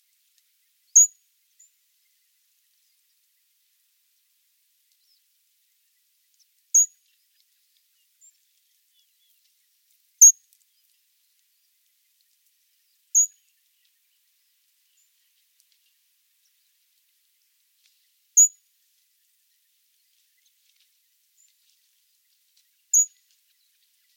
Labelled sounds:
Buffy Helmetcrest (Oxypogon stuebelii)
- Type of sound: call
- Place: Nevado del Ruiz, Colombia
- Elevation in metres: 4100
- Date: 2016-12-31 07:30